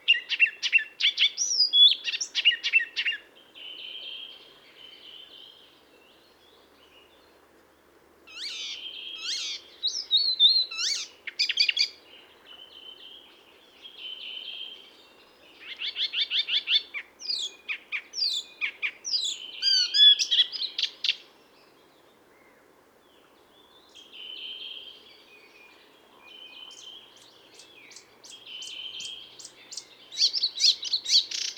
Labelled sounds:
Icterine Warbler (Hippolais icterina)
- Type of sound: song